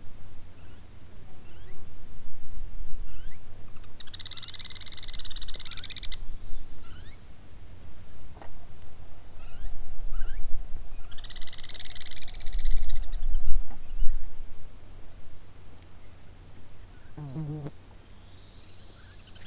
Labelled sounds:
Buff-breasted Earthcreeper (Upucerthia validirostris)
- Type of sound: song